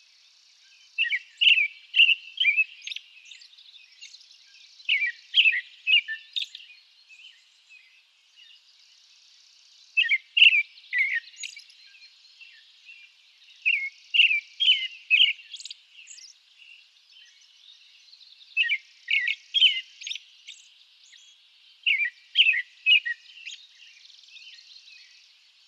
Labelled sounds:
American Robin (Turdus migratorius)
- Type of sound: song